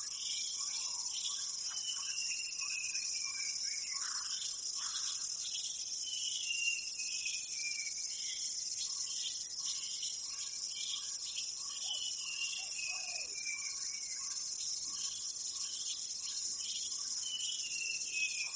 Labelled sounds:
Rufous-crowned Babbler (Malacopteron magnum)